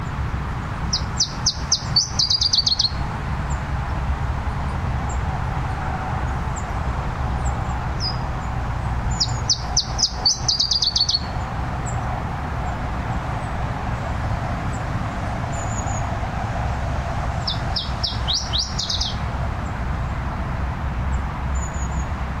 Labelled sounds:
Iberian Chiffchaff (Phylloscopus ibericus)
- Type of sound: song
- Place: Bremen, Bremen, Germany
- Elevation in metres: 0
- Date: 2014-04-24 09:00